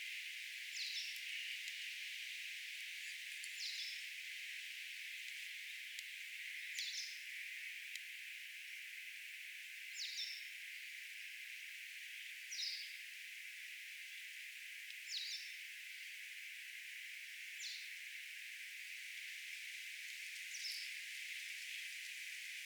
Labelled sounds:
White Wagtail (Motacilla alba)
- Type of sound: call